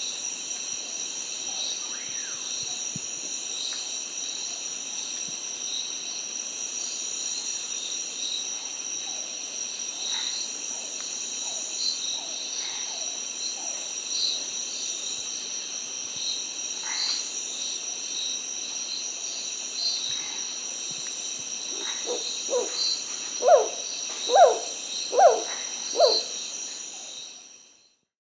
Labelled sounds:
Mottled Owl (Strix virgata)
- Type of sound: song